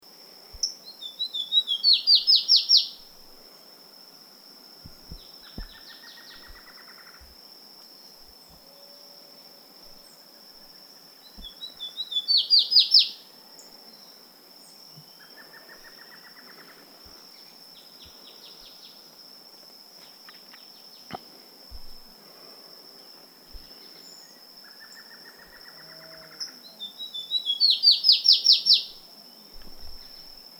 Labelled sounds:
Flavescent Warbler (Myiothlypis flaveola)
- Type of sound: song
- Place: Três Lagoas, Mato Grosso do Sul, Brazil
- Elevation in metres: 320
- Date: 2013-03-23 07:00
- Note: FNJV 29605 - Casa da Floresta